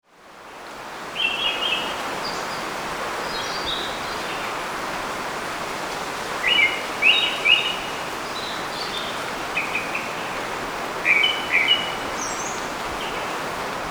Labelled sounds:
Black Thrush (Turdus infuscatus)
- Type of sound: song
- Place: Cusuco National Park, Honduras
- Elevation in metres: 650
- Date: 2014-07-14 10:00
- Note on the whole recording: Male, partly broken song. Rain drips from canopy